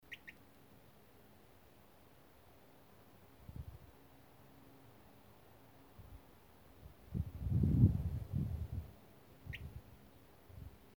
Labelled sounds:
White-tailed Shrike-Tyrant (Agriornis albicauda)
- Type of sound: call, song
- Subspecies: pollens
- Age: adult
- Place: Andes (near Llacao), Cuenca, Azuay, Ecuador
- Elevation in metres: 2500
- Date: 2019-10-20 09:00